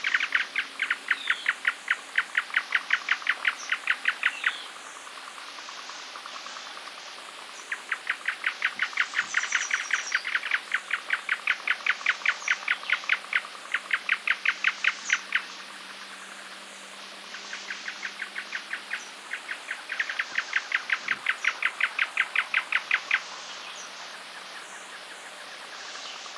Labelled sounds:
Serra Antwren (Formicivora serrana)